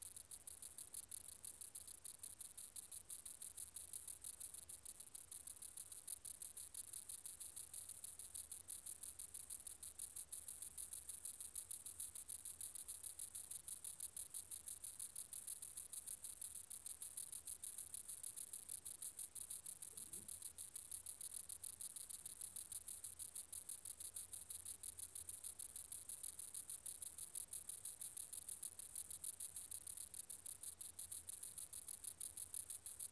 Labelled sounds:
Stripe-winged Grasshopper (Stenobothrus lineatus)
- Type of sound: courtship song